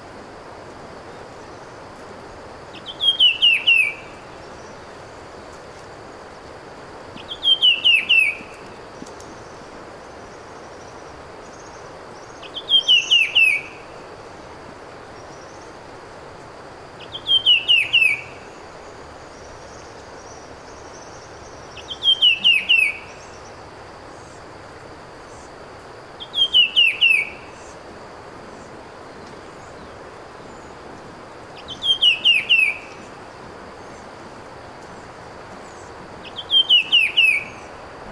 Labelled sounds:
Black-billed Peppershrike (Cyclarhis nigrirostris)
- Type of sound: song